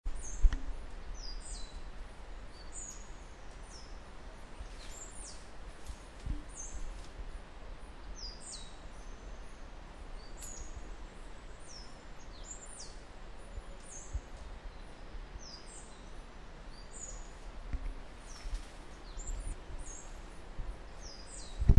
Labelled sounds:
Grey-browed Brushfinch (Arremon assimilis)
- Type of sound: call
- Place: Bogota, Quebrada la Vieja, Colombia
- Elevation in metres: 2700
- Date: 2013-04-18 07:20